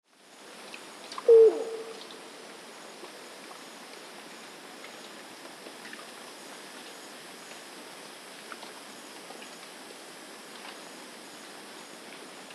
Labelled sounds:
Papuan Eagle (Harpyopsis novaeguineae)
- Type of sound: call, calls
- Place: Ok Isai, Niar River, West Sepik province, Papua New Guinea
- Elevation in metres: 130
- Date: 2010-05-30 08:25
- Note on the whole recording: Foothill forest overlooking riparian forest on Niar River floodplain